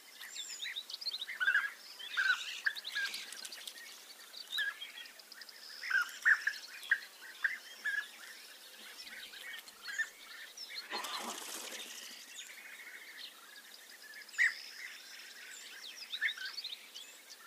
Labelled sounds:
European Bee-eater (Merops apiaster)